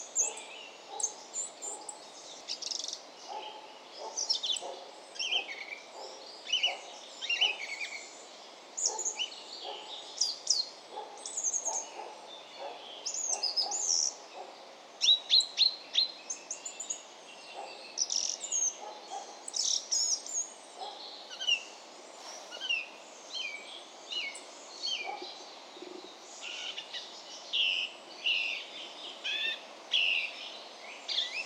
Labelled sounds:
Song Thrush (Turdus philomelos)
- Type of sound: song